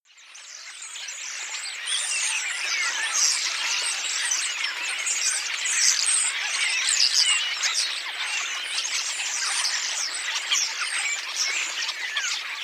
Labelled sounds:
Common Starling (Sturnus vulgaris)
- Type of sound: calls in a group of 200
- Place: Lurcy-Lévis, Allier, Auvergne-Rhône-Alpes, France
- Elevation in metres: 240
- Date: 2017-08-02 13:40
- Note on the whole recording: Over 200 Starlings were sitting next to my position. The sound was incredible!